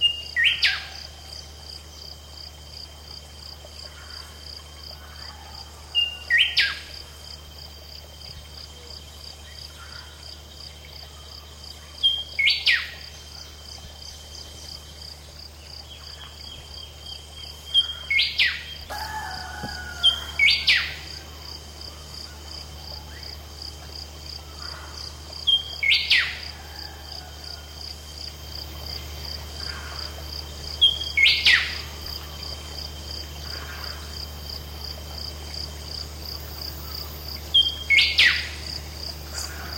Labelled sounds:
Black-sided Robin (Poecilodryas hypoleuca)
- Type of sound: song